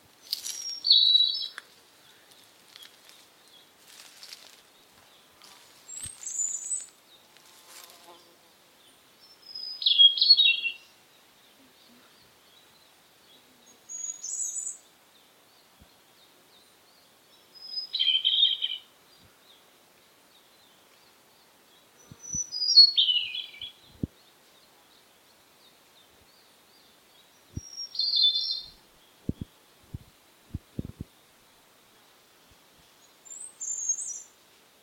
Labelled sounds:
Black-billed Nightingale-Thrush (Catharus gracilirostris)
- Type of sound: song
- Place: Volcan Poas NP, Costa Rica
- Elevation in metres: 2300
- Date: 2014-03-29 14:30